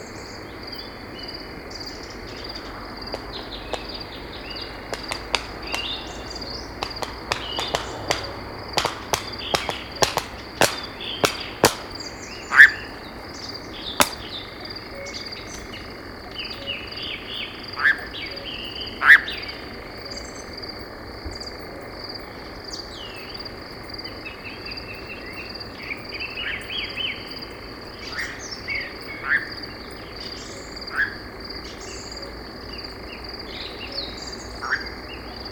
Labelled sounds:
European Nightjar (Caprimulgus europaeus)
- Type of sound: flight call, song
- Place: Chojnice (near Jasnowo), Chojnice County, Pomeranian Voivodeship, Poland
- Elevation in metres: 140
- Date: 2023-05-30 20:00